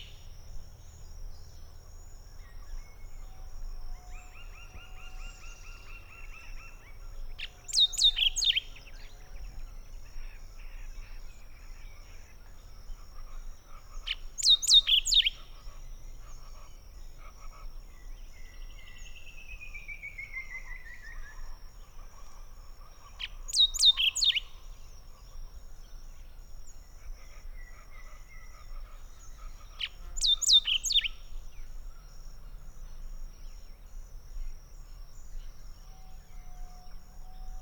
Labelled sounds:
Rusty Sparrow (Aimophila rufescens)
- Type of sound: song